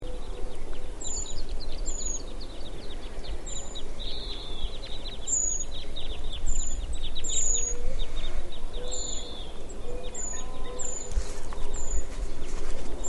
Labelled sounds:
Brown Creeper (Certhia americana)
- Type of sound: call
- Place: Carman Valley, Sierra County, California, United States
- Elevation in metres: 1500
- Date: 2012-06-19 06:57